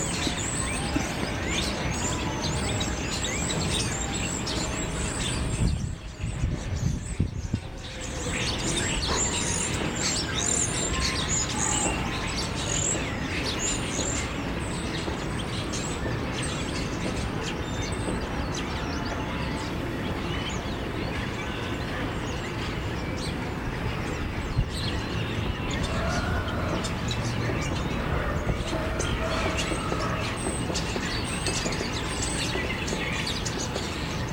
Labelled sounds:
Common Starling (Sturnus vulgaris)
- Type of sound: call
- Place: New Delhi, North Delhi, Delhi, India
- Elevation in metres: 220
- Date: 2017-12-14 10:30